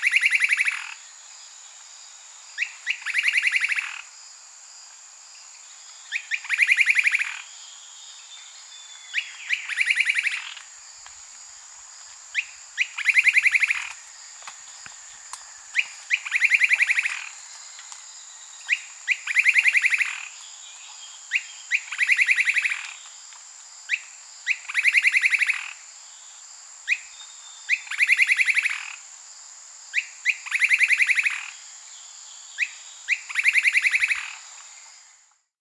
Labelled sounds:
Brown-rumped Foliage-gleaner (Automolus melanopezus)
- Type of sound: song